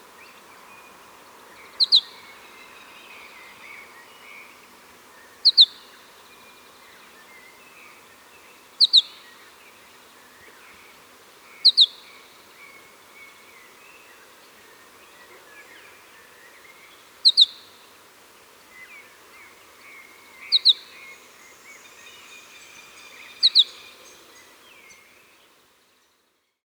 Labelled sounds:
New Holland Honeyeater (Phylidonyris novaehollandiae)
- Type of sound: call